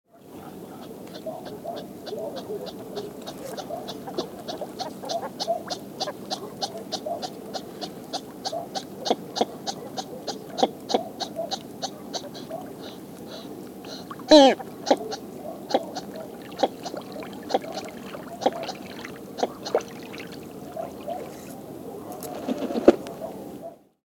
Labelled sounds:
Northern Shoveler (Spatula clypeata)
- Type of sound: call, song
- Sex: male
- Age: adult
- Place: powiat grodziski, Mazowieckie, Poland
- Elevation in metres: 110
- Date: 2021-04-27 12:00